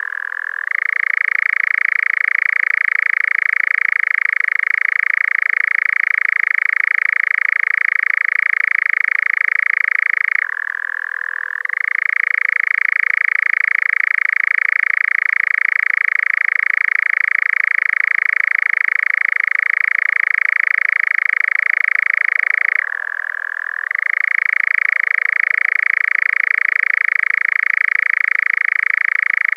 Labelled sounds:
European Nightjar (Caprimulgus europaeus)
- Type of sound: song